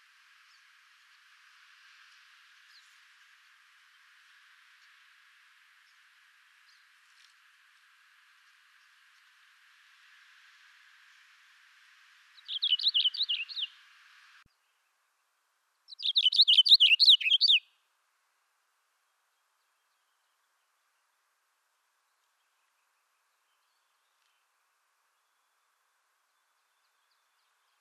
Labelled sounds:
Cassin's Finch (Haemorhous cassinii)
- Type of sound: song